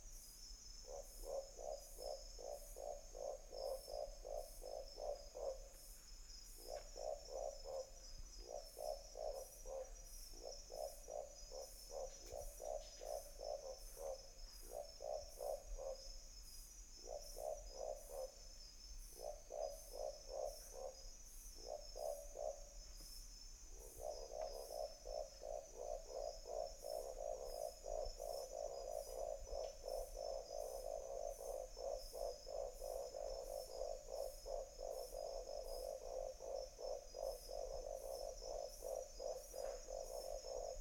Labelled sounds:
Australian Boobook (Ninox boobook)
- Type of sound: song
- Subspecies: cinnamomina
- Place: Babar, inland from Tepa, Maluku, Indonesia
- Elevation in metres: 50
- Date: 2009-08-25 20:00